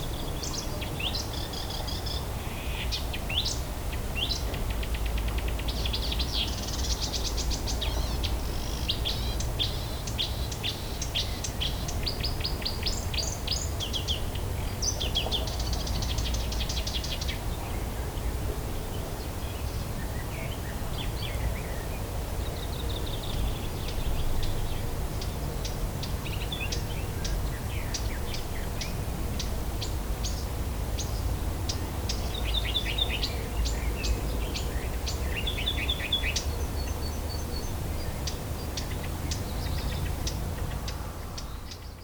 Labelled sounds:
Marsh Warbler (Acrocephalus palustris)